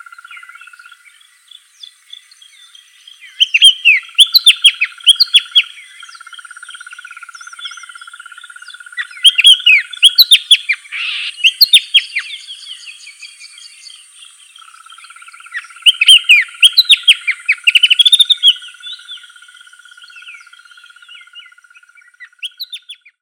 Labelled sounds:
Chestnut-vented Warbler (Curruca subcoerulea)
- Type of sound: call